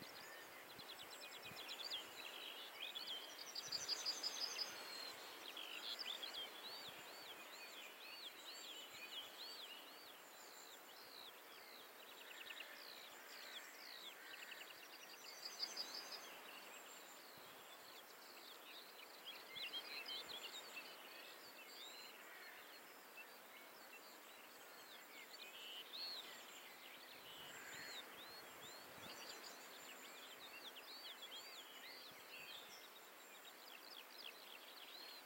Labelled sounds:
Eurasian Skylark (Alauda arvensis)
- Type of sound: song